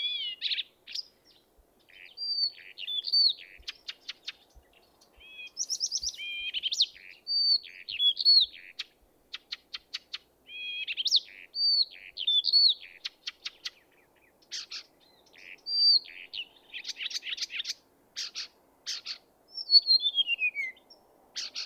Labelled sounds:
Blyth's Reed Warbler (Acrocephalus dumetorum)
- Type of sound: song